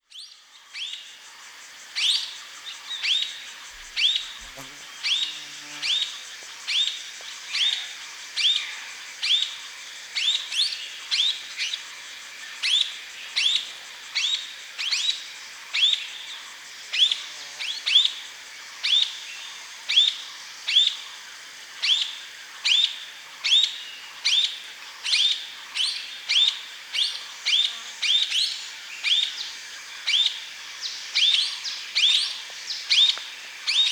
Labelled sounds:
Grey-headed Parakeet (Psittacula finschii)
- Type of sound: song
- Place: Thikhong Substation, Thung Yai Naresuan Wildlife Sanctuary, Thailand
- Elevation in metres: 800
- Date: 2017-04-16 18:00
- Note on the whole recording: approximately 10 individuals